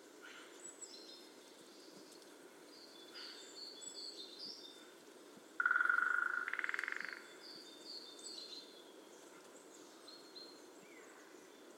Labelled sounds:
Great Spotted Woodpecker (Dendrocopos major)
- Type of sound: drumming